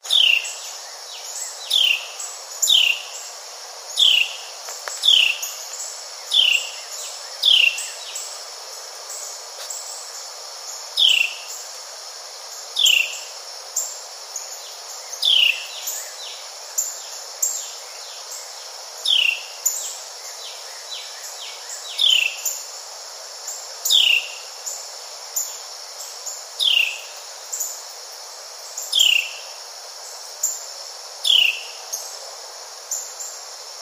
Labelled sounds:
Carolina Wren (Thryothorus ludovicianus)
- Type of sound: alarm call
- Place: Dover, Kent County, Delaware, United States
- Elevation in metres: 10
- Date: 2016-08-25 07:00